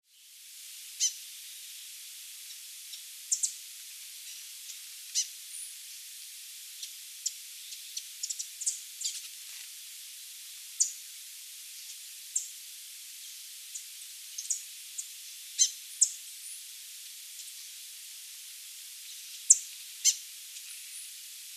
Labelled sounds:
Guira Tanager (Hemithraupis guira)
- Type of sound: song
- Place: Acambuco, Tartagal, Salta, Argentina
- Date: 2005-05-07